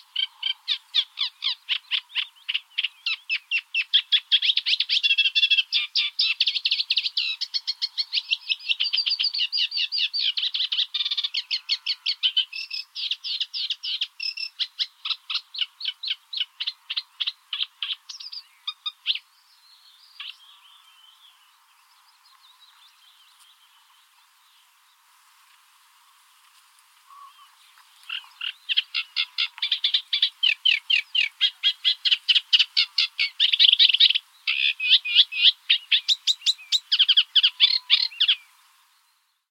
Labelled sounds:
Eurasian Reed Warbler (Acrocephalus scirpaceus)
- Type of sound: song